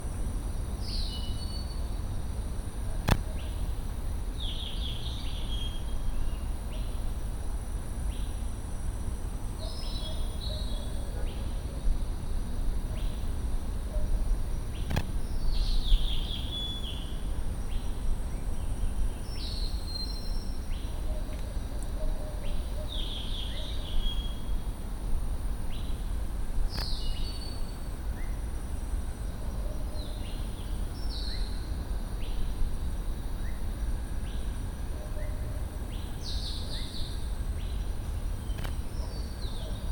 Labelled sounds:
Blue-rumped Parrot (Psittinus cyanurus)
- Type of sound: song
- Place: Bukit Timah Nature Reserve, Singapore
- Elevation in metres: 70
- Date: 2021-06-22 18:30
- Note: Bird was calling in the canopy of a tall tree